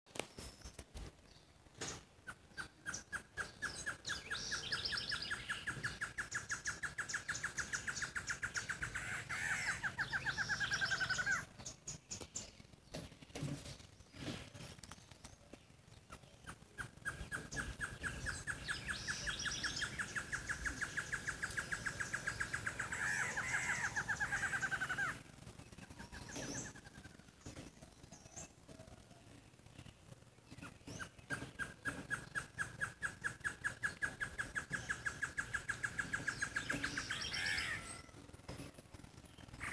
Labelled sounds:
Great Antshrike (Taraba major)
- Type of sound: song
- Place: Martins, Rio Grande do Norte, Brazil
- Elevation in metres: 700
- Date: 2017-01-01 06:30